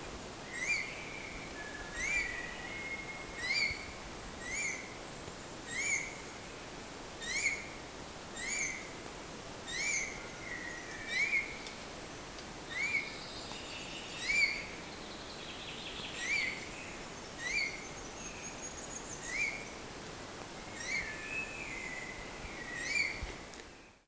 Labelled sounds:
Azores Bullfinch (Pyrrhula murina)
- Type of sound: call